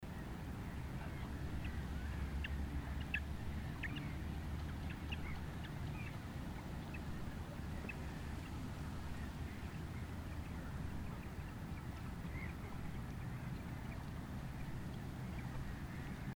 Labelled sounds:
Silvery Grebe (Podiceps occipitalis)
- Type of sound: call
- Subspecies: occipitalis
- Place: Lagunas Sanitarias de General Pico, Maraco, La Pampa, Argentina
- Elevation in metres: 120
- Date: 2011-11-09 16:55